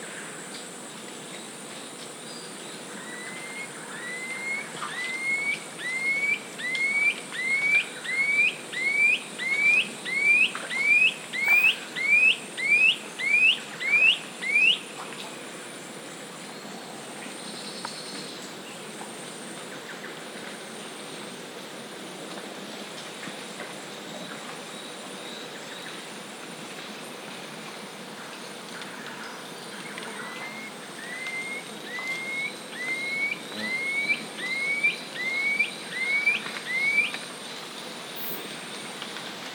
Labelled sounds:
Grey Antwren (Myrmotherula menetriesii)
- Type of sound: song